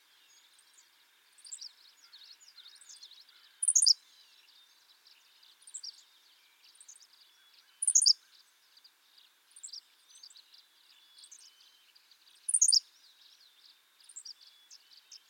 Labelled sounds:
Henslow's Sparrow (Centronyx henslowii)
- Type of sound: song